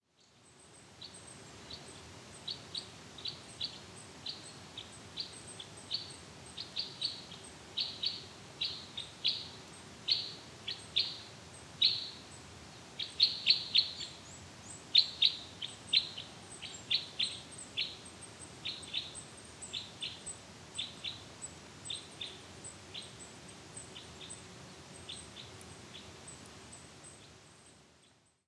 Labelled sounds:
Red Crossbill (Loxia curvirostra)
- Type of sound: flight call
- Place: Kåddis, Umeå, Västerbottens län, Sweden
- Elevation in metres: 60
- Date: 2022-08-08 10:00
- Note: Call type N4. Unattended recording